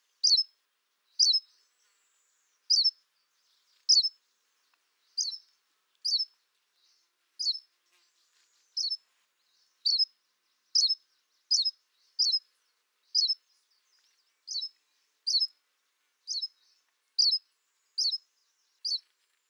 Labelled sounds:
Hume's Leaf Warbler (Phylloscopus humei)
- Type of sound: call
- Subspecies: mandellii
- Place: Wu Ling Shan, Cheng De Shi, Hebei Province, China
- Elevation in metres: 1850
- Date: 2010-06-09 09:30
- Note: Conifer woodland with limited understorey. Normalised, 12dB HP 2kHz